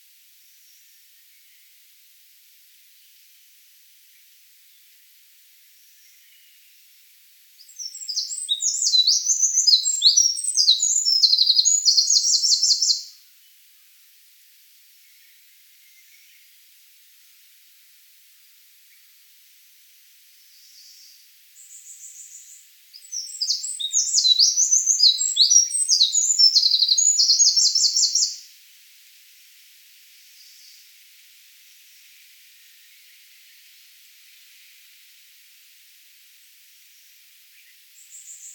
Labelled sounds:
Eurasian Wren (Troglodytes troglodytes)
- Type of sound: song